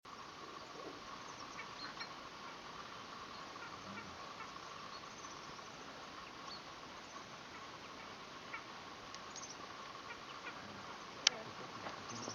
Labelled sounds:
Spanish Imperial Eagle (Aquila adalberti)
- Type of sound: call
- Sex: male
- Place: Monfragüe (near Malpartida de Plasencia), Cáceres, Extremadura, Spain
- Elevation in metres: 280
- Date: 2013-02-18 11:00
- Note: Recording not modified. Mediterranean vegetation with cork-oaks. Birds perched on dead branches (usual perch) close to the cliff face, above the Tagus River running between the cliff and our position. Male approaching slowly the crouching female prior to copulation. Pair in adult plumage, with well visible typical white wing patches. Birds at more than 200 metres. Noise of the running Tagus River